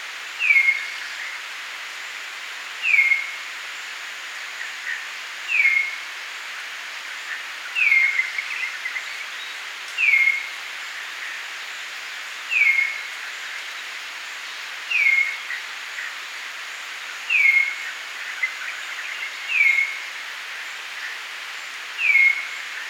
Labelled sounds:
Thyolo Alethe (Chamaetylas choloensis)
- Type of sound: song